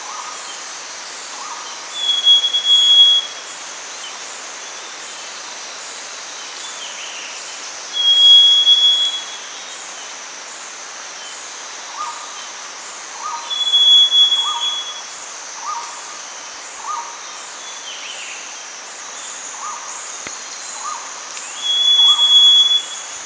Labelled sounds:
Green Cochoa (Cochoa viridis)
- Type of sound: song
- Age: adult
- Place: Đạ M'Rong, Đam Rông, Lâm Đồng, Vietnam
- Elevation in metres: 1600
- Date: 2018-03-30 09:00
- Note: Immature male high up in tree. Along track through broadleaf evergreen forest near road DT 722